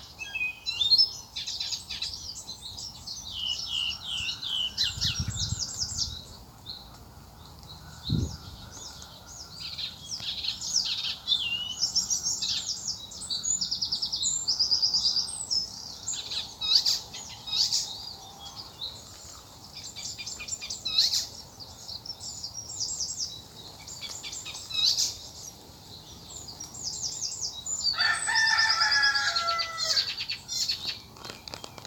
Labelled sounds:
Icterine Warbler (Hippolais icterina)
- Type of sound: song